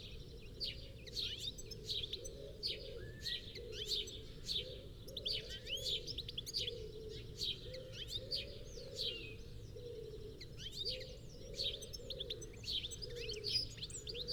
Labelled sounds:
European Goldfinch (Carduelis carduelis)
- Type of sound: song